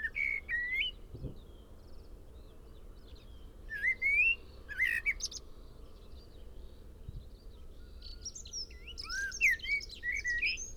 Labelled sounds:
Common Blackbird (Turdus merula)
- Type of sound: song